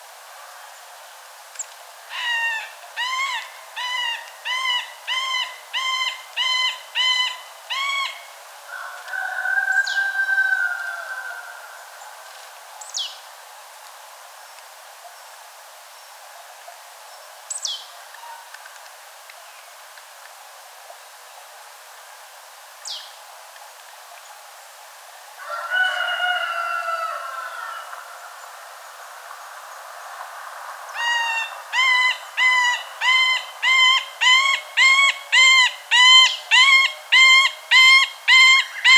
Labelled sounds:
Middle Spotted Woodpecker (Dendrocoptes medius)
- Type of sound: song
- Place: Bonrepos, Hautes-Pyrénées, Occitanie, France
- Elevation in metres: 500
- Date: 2018-01-29 16:30